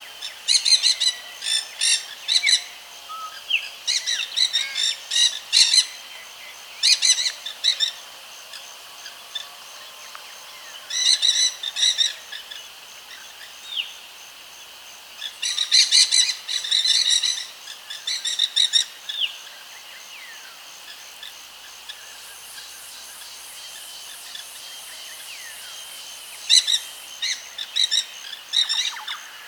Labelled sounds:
Dusky-headed Parakeet (Aratinga weddellii)
- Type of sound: song
- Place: Rosário Oeste, Mato Grosso, Brazil
- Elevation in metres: 200
- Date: 2013-11-23 09:22